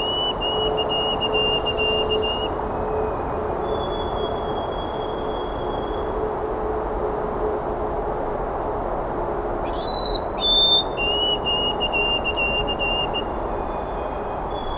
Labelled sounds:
White-throated Sparrow (Zonotrichia albicollis)
- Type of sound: song